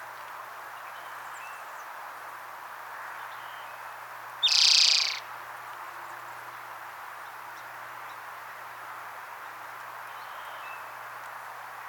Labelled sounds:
Spotted Towhee (Pipilo maculatus)
- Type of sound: call
- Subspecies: oregonus
- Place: Swan Lake, Victoria, Vancouver Island, BC, Canada
- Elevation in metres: 10
- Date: 2022-02-14 09:00